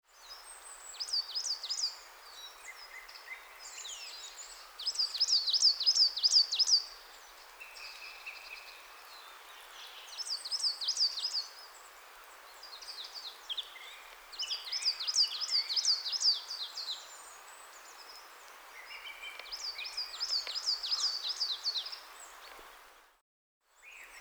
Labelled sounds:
Coal Tit (Periparus ater)
- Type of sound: song
- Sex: male
- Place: Gmina Lipowiec Kościelny, mławski, mazowieckie, Poland
- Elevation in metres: 160
- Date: 2017-03-20 08:30